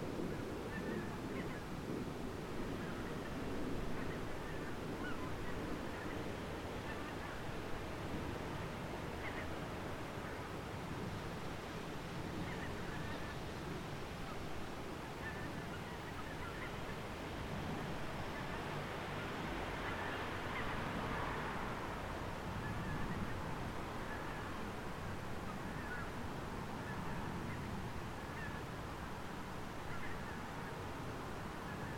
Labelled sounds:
Greater White-fronted Goose (Anser albifrons)
- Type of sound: nocturnal flight call